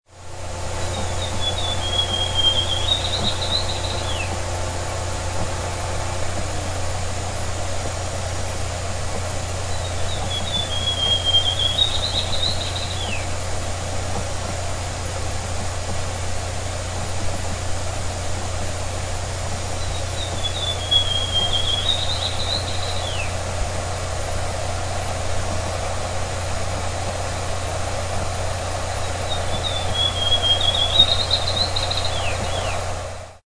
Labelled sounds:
Amazonian Grosbeak (Cyanoloxia rothschildii)
- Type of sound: song
- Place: Mavila area, Madre de Dios, Peru
- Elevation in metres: 200
- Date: 2011-03-28 9:15
- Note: Male after playback